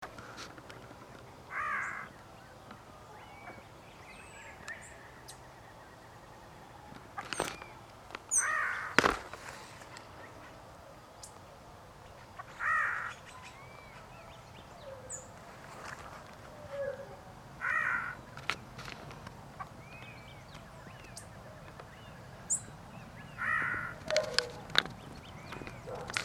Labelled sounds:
Barred Antshrike (Thamnophilus doliatus)
- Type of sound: call
- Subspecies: intermedius
- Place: El Tizatillo, near Tegucigalpa, Honduras
- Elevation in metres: 1300
- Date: 2017-07-15 07:30